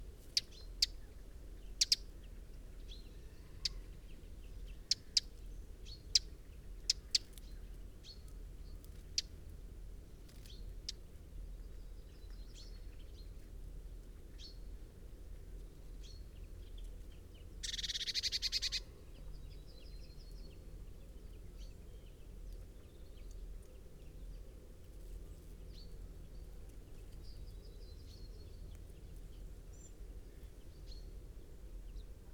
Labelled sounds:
Eurasian Wren (Troglodytes troglodytes)
- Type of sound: call
- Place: Ryedale District (near West Heslerton), North Yorkshire, England, United Kingdom
- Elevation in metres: 170
- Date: 2017-08-16 07:45